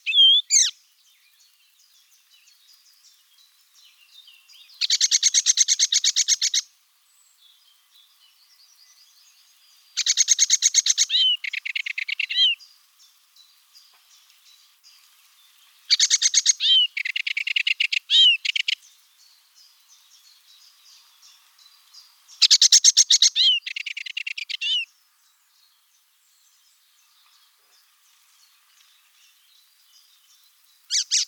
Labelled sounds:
Icterine Warbler (Hippolais icterina)
- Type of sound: song